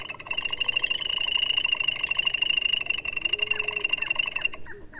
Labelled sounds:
Russet-crowned Crake (Rufirallus viridis)
- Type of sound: song
- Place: c30 km N of Guayaramerin, Beni, BO, Bolivia
- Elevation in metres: 150
- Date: 2005-10-15 07:08
- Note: track T202. Habitat: Short stature dry forest. Weather: Overcast. Distance to observer: 5m. Id-ed by: Voice. Sex of main vocalizer: Pair. Number vocalizing: 2